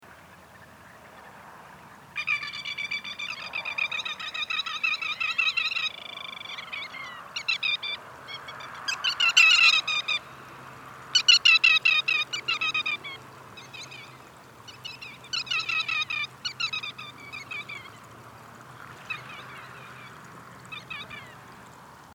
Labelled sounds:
Banded Lapwing (Vanellus tricolor)
- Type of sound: flight call
- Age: adult
- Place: Sassafras, Latrobe Council, Tasmania, Australia
- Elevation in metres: 90
- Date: 2020-06-20 12:30